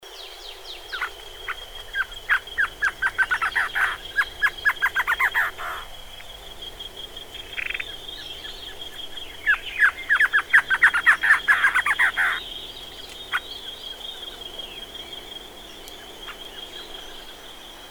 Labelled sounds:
Silvery-cheeked Antshrike (Sakesphorus cristatus)
- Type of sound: song
- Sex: male
- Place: Serra do Arrepio, Brazil
- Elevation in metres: 950
- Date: 2020-08-06 06:30